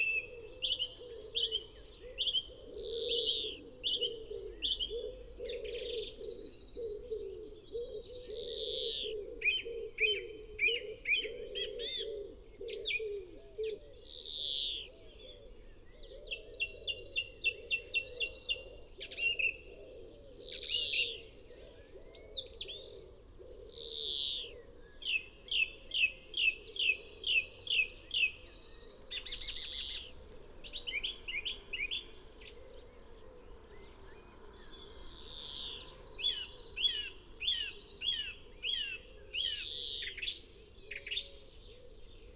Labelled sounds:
European Greenfinch (Chloris chloris)
- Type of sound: call
- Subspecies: harrisoni
- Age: adult
- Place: Ryedale District (near Helperthorpe), North Yorkshire, England, United Kingdom
- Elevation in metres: 80
- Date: 2023-04-05 07:30
- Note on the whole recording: Greenfinch call ... not edited ... background noise